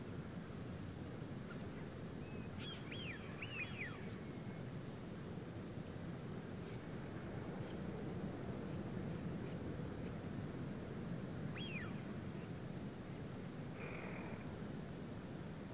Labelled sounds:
Redwing (Turdus iliacus)
- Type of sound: nocturnal flight call